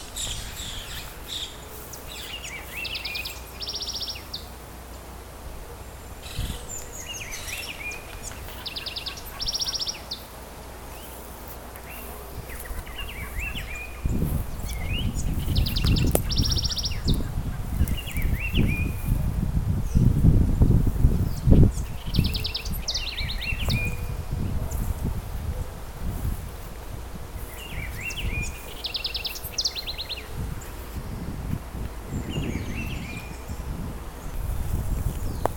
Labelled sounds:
House Wren (Troglodytes aedon)
- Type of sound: song
- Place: Hotel Bougainvillea San Jose, Costa Rica
- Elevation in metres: 1200
- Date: 2020-03-01 07:00